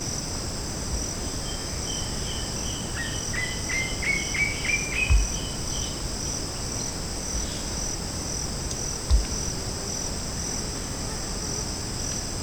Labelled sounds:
Black Antbird (Cercomacroides serva)
- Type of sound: song
- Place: Peru
- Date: 2009-07-29